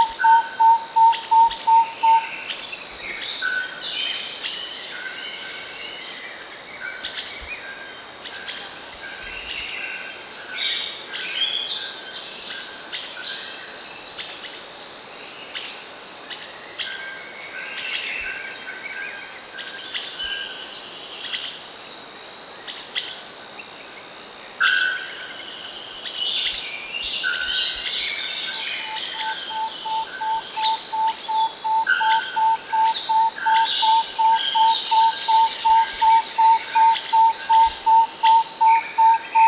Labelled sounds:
Spotted Bamboowren (Psilorhamphus guttatus)
- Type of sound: song